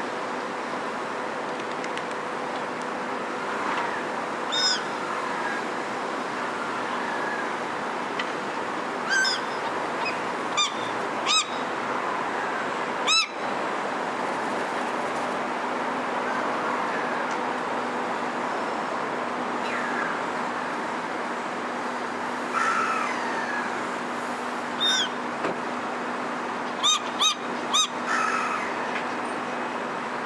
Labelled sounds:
Common Gull (Larus canus)
- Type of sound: call